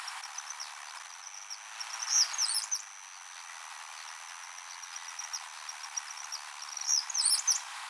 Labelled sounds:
Eastern Kingbird (Tyrannus tyrannus)
- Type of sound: song
- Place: Oak Ridge, Anderson County, Tennessee, United States
- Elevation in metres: 280
- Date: 2016-04-25 05:30
- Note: Recorded from my car window at a pond surrounded by small trees. Still dark out